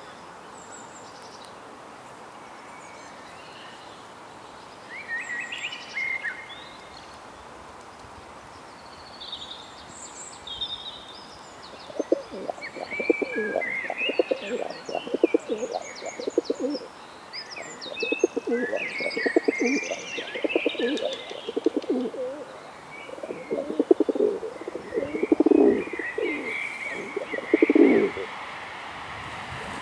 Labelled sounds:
Rock Dove (Columba livia)
- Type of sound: call